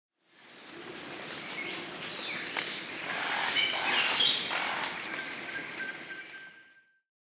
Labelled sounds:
Tooth-billed Bowerbird (Scenopoeetes dentirostris)
- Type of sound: call
- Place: Tully Falls National Park, Queensland, Australia
- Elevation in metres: 900
- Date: 2020-01-20 08:30